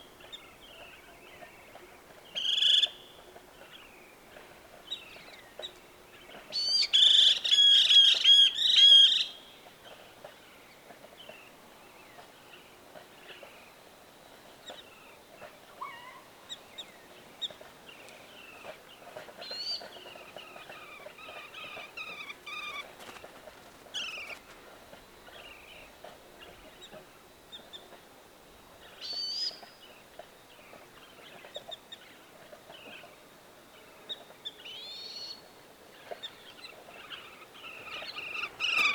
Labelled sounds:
White-throated Laughingthrush (Pterorhinus albogularis)